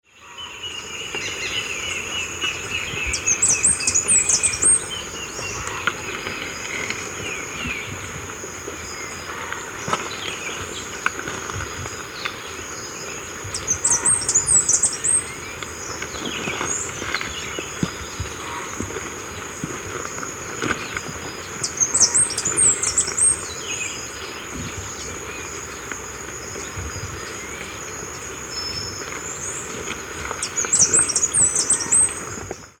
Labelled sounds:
Orange-billed Sparrow (Arremon aurantiirostris)
- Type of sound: song
- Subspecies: occidentalis
- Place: Pichincha: Río Silanche N Simón Bolívar, Ecuador
- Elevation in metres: 480
- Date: 1997-07-30 07:30